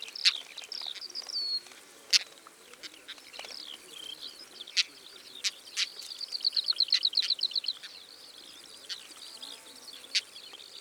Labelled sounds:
Pied Wheatear (Oenanthe pleschanka)
- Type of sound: flight call
- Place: Selenginsky District, Buryatiya Republits, Russian Federation
- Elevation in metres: 600
- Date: 2019-06-24 18:00